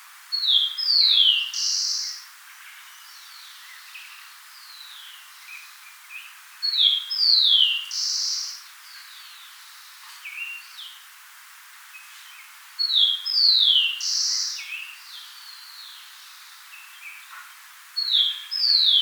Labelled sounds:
Rufous-collared Sparrow (Zonotrichia capensis)
- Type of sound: song
- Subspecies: costaricensis
- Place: Quito Canton, Distrito Metropolitano de Quito, Pichincha, Ecuador
- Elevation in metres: 2800
- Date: 2012-03-16 5:57